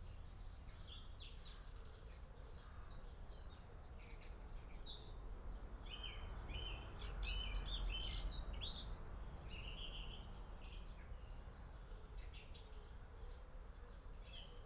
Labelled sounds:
Dunnock (Prunella modularis)